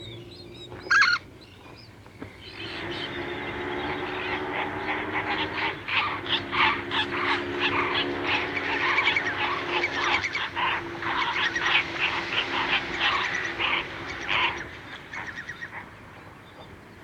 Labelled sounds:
Greater Flamingo (Phoenicopterus roseus)
- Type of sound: call, interaction call, whistling call
- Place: Hyères, Var, Provence-Alpes-Côte d'Azur, France
- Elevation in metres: 0
- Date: 2017-08-23 19:00